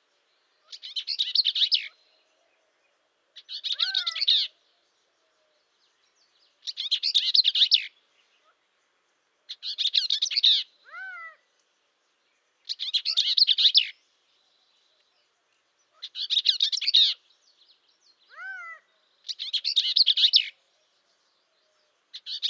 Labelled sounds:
Gambel's Quail (Callipepla gambelii)